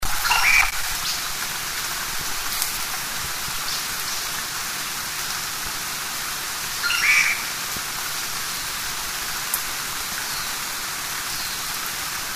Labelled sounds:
Grey Treepie (Dendrocitta formosae)
- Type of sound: call
- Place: Jiji Township, Nantou County, Taiwan
- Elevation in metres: 0
- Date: 2012-11-18 06:30